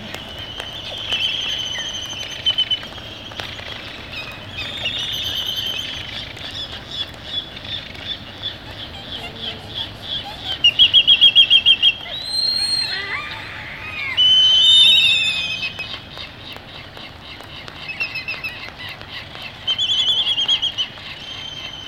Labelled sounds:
Laysan Albatross (Phoebastria immutabilis)